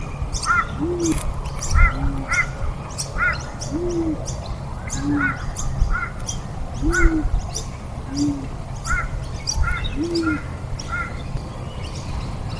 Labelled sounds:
White-headed Pigeon (Columba leucomela)
- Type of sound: call
- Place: Sherwood, Brisbane, Australia
- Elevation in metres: 60
- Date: 2010-04-25 16:07